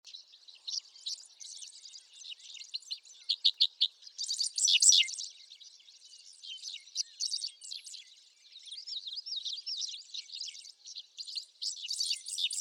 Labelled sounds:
Dickcissel (Spiza americana)
- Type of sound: song
- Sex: male
- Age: adult
- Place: Prairie State Park, MO, United States
- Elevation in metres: 260
- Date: 2023-05-09 06:03
- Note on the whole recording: multiple individuals, different from recorded earlier; dawn on the prairie